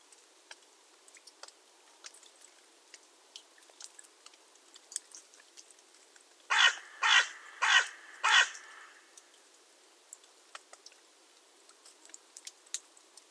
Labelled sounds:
Hooded Crow (Corvus cornix)
- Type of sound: call